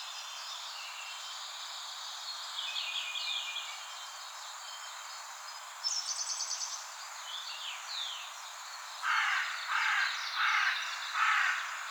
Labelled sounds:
Carrion Crow (Corvus corone)
- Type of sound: call